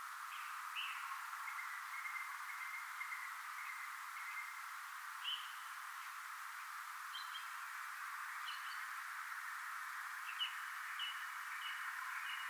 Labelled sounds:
Song Thrush (Turdus philomelos)
- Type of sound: song